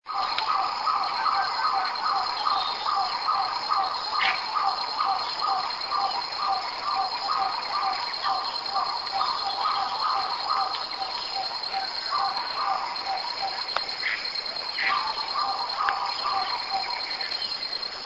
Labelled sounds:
Spot-winged Wood Quail (Odontophorus capueira)
- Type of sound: song
- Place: Serra da Ferrugem, Conceição do Mato Dentro, Minas Gerais, Brazil
- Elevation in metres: 700
- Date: 2015-10-15 07:00